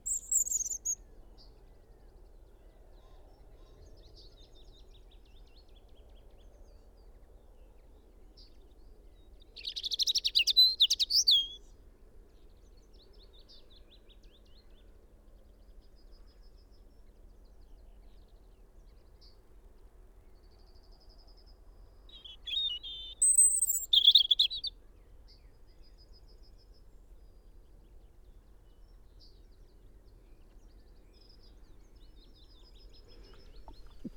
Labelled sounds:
European Robin (Erithacus rubecula)
- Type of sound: song